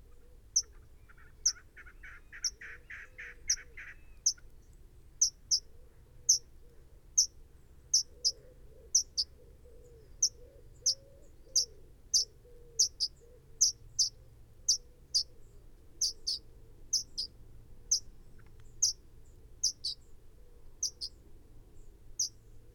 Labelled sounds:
Yellowhammer (Emberiza citrinella)
- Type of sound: call